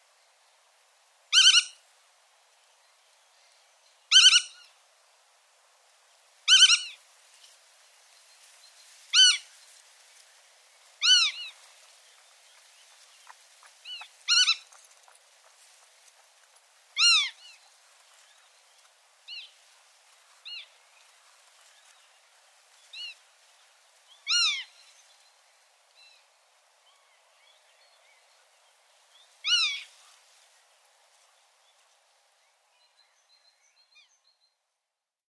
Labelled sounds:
Black-tailed Godwit (Limosa limosa)